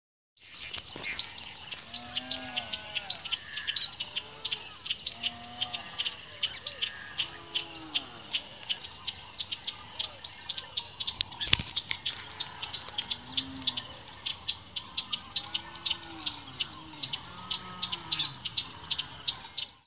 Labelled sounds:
Chinspot Batis (Batis molitor)
- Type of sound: call
- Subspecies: puella
- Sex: female, male
- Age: adult, juvenile
- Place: Gembe Hills, Kenya
- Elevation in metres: 1180
- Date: 2020-03-05 18:00
- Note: Calls from a family group with recently fledged young